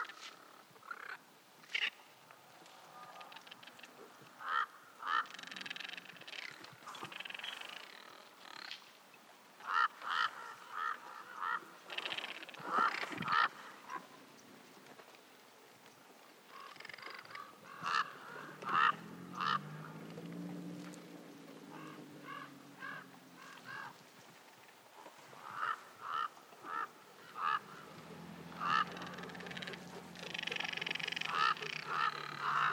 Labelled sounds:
Crested Caracara (Caracara plancus)
- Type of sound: call